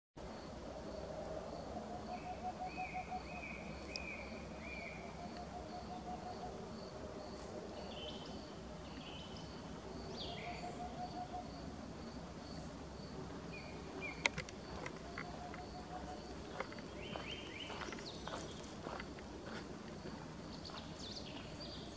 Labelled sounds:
Boreal Owl (Aegolius funereus)
- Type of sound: song
- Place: Puszcza Bydgoska, Bydgoszcz, kujawsko-pomorskie, Poland
- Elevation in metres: 80
- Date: 2018-05-10 21:00